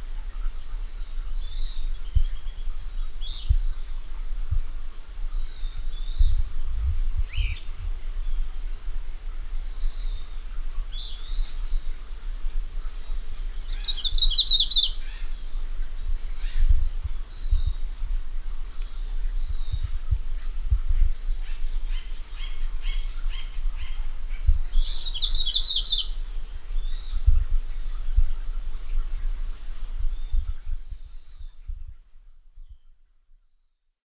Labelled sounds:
Painted Whitestart (Myioborus pictus)
- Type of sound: song